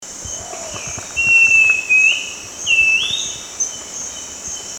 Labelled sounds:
Brown-winged Schiffornis (Schiffornis turdina)
- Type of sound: song
- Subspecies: amazonum
- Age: adult
- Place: Cirandeira Bela, Manacapuru, Amazonas, Brazil
- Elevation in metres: 20
- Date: 2020-07-02 06:30